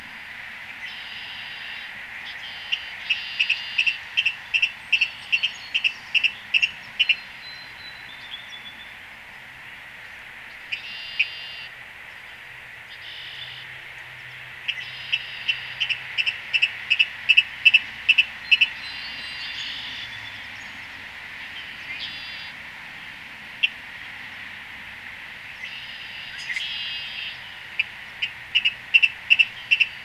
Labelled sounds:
Virginia Rail (Rallus limicola)
- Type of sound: song
- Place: Lower Moreland Township (near Bryn Athyn), Montgomery County, Pennsylvania, United States
- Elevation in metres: 40
- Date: 2023-03-29 07:22